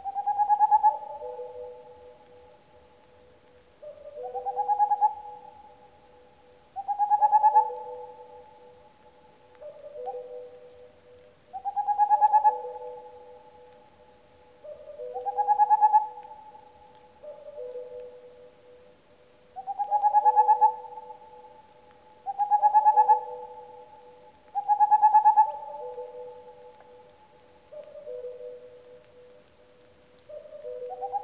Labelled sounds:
Boreal Owl (Aegolius funereus)
- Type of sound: song